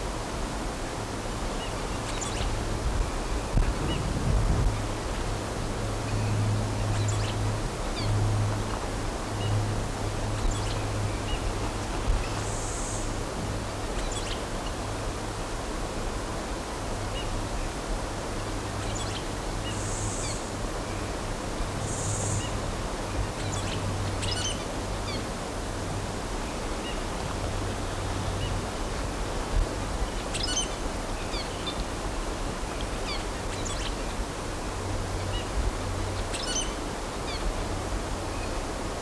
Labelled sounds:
Chestnut-breasted Chlorophonia (Chlorophonia pyrrhophrys)
- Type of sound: song